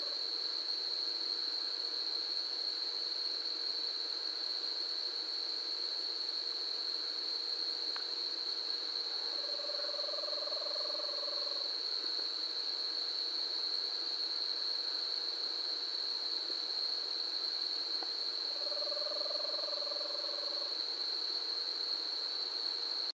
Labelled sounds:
Eastern Screech Owl (Megascops asio)
- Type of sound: call